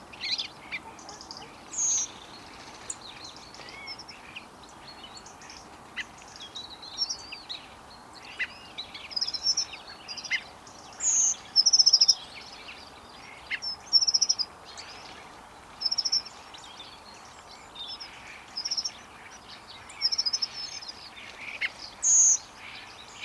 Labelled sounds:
Redwing (Turdus iliacus)
- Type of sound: call, flight call
- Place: Davron, Yvelines, Île-de-France, France
- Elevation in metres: 110
- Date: 2021-10-17 09:00